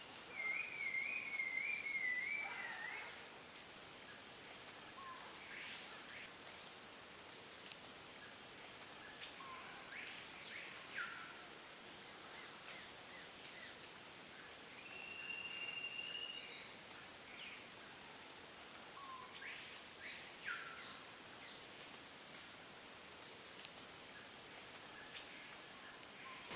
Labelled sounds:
Blue Dacnis (Dacnis cayana)
- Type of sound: call
- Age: adult
- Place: Feliz Natal, Fazenda Bahia, Mato Grosso, Brazil
- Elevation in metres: 360
- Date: 2023-02-23 9:16
- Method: in the hand